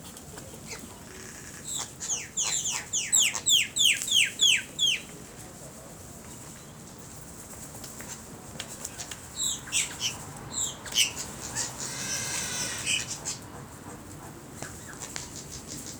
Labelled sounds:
Australian White Ibis (Threskiornis molucca)
- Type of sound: call